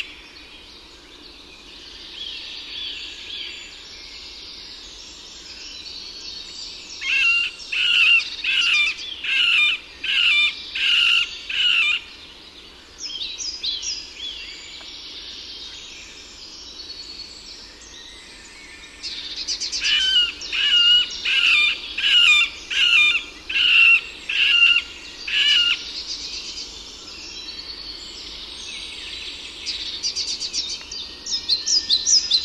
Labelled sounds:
Middle Spotted Woodpecker (Dendrocoptes medius)